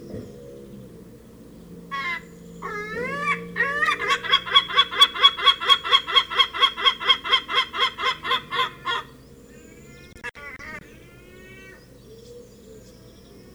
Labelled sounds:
Lesser Black-backed Gull (Larus fuscus)
- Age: adult
- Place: Great Britain (near Drayton), Norfolk, England, United Kingdom
- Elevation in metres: 30
- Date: 2020-04-11 07:00